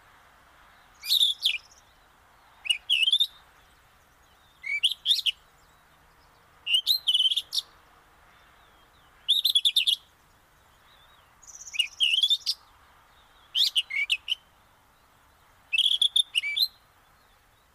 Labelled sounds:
Rufous-tailed Scrub Robin (Cercotrichas galactotes)
- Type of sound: song